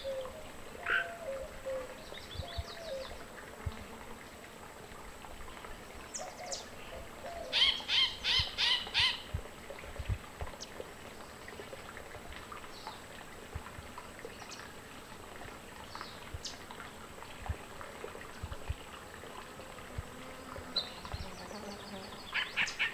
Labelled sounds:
Yellow-breasted Chat (Icteria virens)
- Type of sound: song